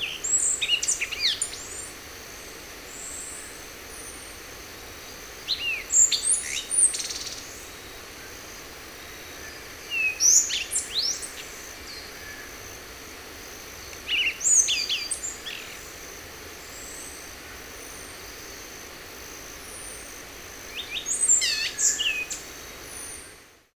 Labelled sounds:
Rufous-brown Solitaire (Cichlopsis leucogenys)